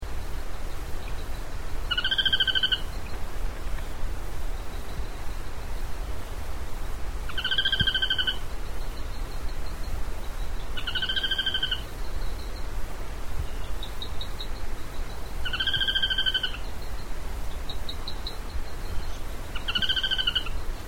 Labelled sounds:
Diademed Tapaculo (Scytalopus schulenbergi)
- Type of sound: alarm call
- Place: Cotapata Trail (behind the petrol station), La Paz, Bolivia
- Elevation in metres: 2950
- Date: 1993-11-11 15:00
- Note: Well seen. An adult bird